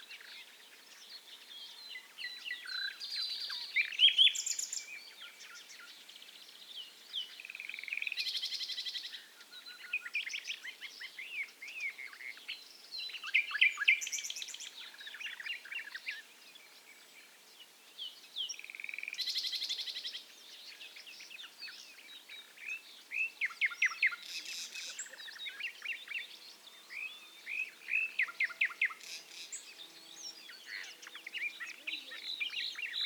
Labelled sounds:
Common Nightingale (Luscinia megarhynchos)
- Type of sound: song